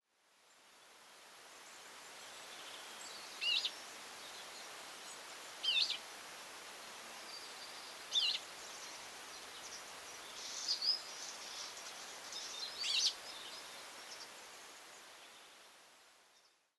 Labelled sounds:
Rock Sparrow (Petronia petronia)
- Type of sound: call
- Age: adult
- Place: Valle del Guadiato (near Villaviciosa de Córdoba), Córdoba, Andalucía, Spain
- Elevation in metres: 320
- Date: 2023-11-19
- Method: in the hand
- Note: grabado en una zona de pastizal seco con matorral mediterráneo y arbolado disperso donde hay un cortijo medio derrumbado con algunos olivos y frutales de cuando lo habitaban